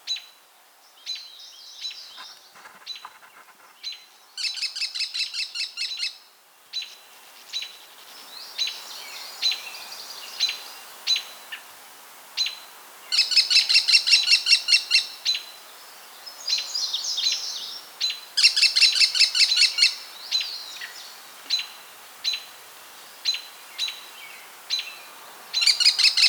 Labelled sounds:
American Kestrel (Falco sparverius)
- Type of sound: call